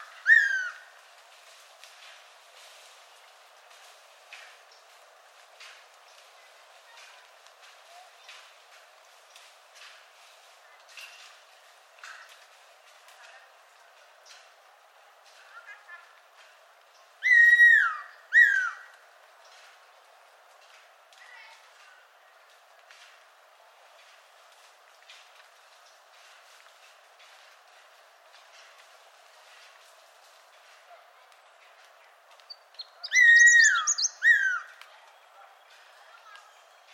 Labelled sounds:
Cuckoo Roller (Leptosomus discolor)
- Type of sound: song